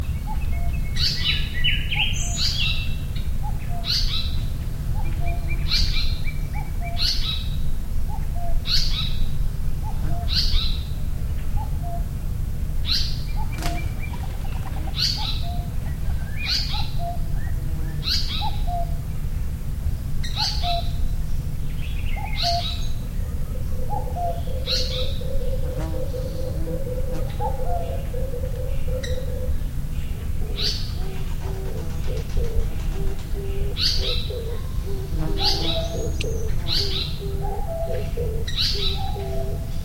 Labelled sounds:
Amur Paradise Flycatcher (Terpsiphone incei)
- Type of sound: call
- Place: Hunan province Yueyang Dong Ting Lake, China
- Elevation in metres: 25
- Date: 2010-06-21